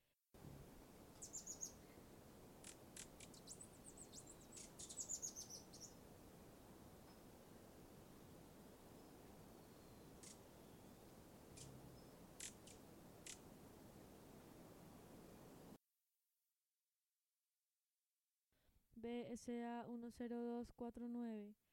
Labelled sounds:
Tyrian Metaltail (Metallura tyrianthina)
- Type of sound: song
- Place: SFF Iguaque, Chiquiza, Boyacá, Colombia
- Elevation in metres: 2700
- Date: 1998-02-25